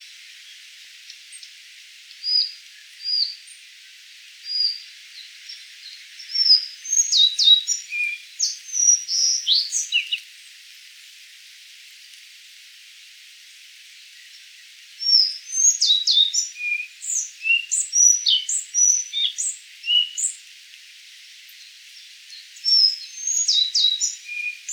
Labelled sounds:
Collared Flycatcher (Ficedula albicollis)
- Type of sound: call, song
- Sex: male
- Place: Comuna C. A. Rosetti, Județul Tulcea, Romania
- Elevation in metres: 10
- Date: 2014-05-08 17:30